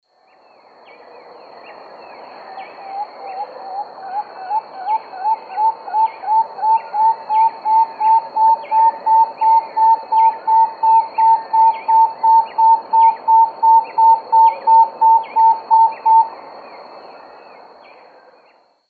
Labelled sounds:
Spotted Bamboowren (Psilorhamphus guttatus)
- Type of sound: song
- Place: PN Iguazu, Misiones, Argentina